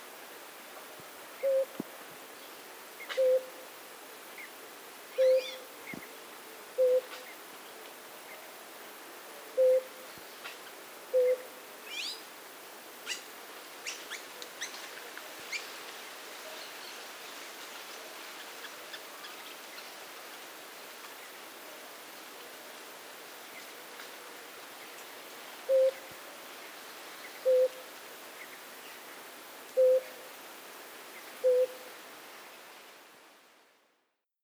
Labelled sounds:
Blue Ground Dove (Claravis pretiosa)
- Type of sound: song
- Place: Mana Dulce, Cundinamarca, Colombia
- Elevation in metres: 380
- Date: 2018-07-23 16:00